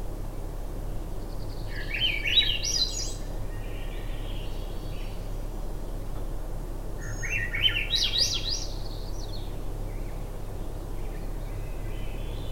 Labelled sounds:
Swainson's Thrush (Catharus ustulatus)
- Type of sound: song